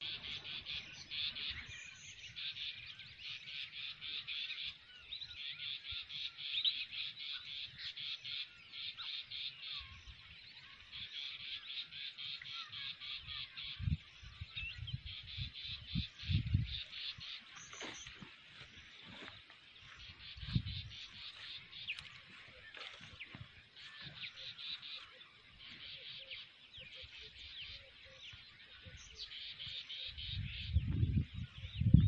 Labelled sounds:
White-bellied Tit (Melaniparus albiventris)
- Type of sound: call
- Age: adult
- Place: Mandegee farm, oloitoktok, Kenya
- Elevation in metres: 1500
- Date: 2020-12-08 9:54
- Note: bird mobbing a pearl spotted owlet